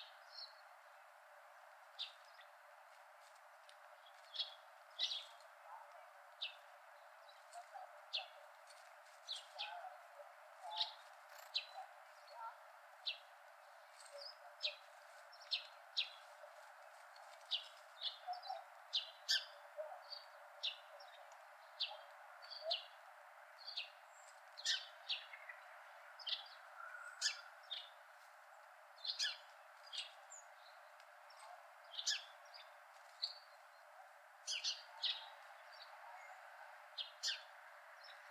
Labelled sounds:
Eurasian Tree Sparrow (Passer montanus)